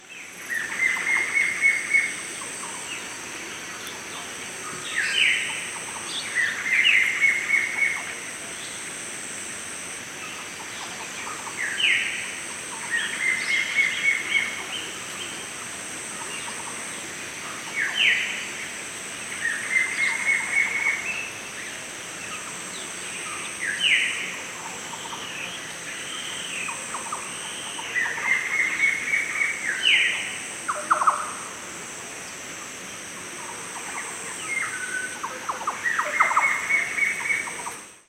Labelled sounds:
Buff-breasted Paradise Kingfisher (Tanysiptera sylvia)
- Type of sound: song
- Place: Stewart Creek Valley, Queensland, Australia
- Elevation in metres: 20
- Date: 2013-11-05 07:30